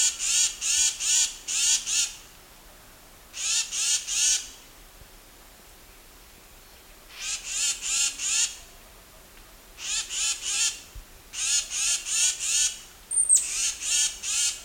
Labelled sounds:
Tufted Titmouse (Baeolophus bicolor)
- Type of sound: call